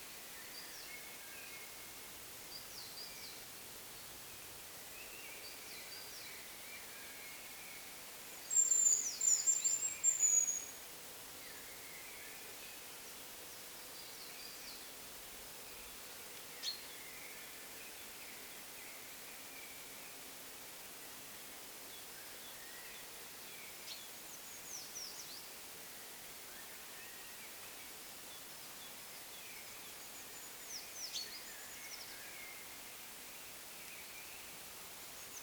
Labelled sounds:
Hazel Grouse (Tetrastes bonasia)
- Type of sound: song